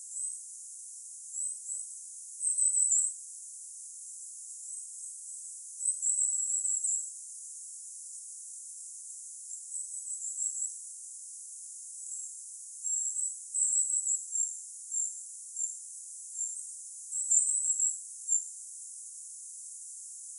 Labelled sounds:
Goldcrest (Regulus regulus)
- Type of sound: call